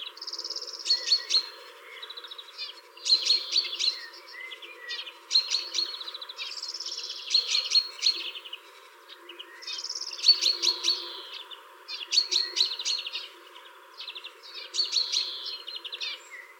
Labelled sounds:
European Greenfinch (Chloris chloris)